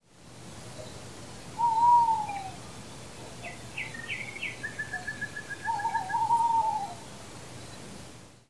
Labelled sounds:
Tawny Owl (Strix aluco)
- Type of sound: song
- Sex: male
- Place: Acquapendente, Province of Viterbo, Lazio, Italy
- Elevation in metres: 400
- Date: 2023-06-01 23:00